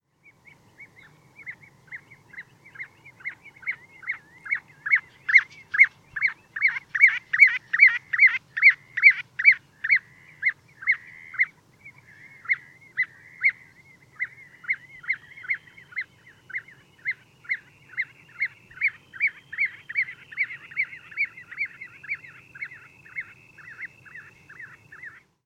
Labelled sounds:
Common Ringed Plover (Charadrius hiaticula)
- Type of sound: song
- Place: Stekenjokk, Lappland, Sweden
- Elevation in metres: 800
- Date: 2020-06-11 04:00